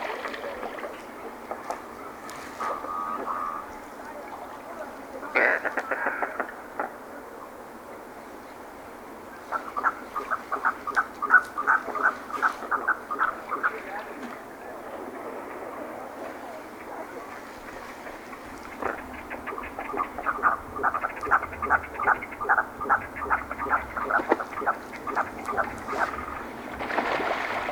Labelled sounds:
Common Merganser (Mergus merganser)
- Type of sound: call